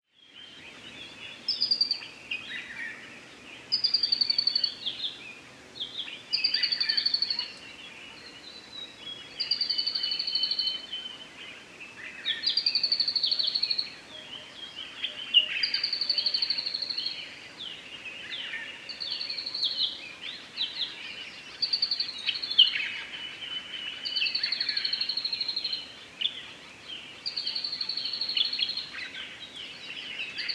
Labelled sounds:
Bar-throated Apalis (Apalis thoracica)
- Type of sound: song
- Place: Makhado Local Municipality (near Louis Trichardt), Vhembe District Municipality, Limpopo, South Africa
- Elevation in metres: 1100
- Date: 2023-09-03 07:30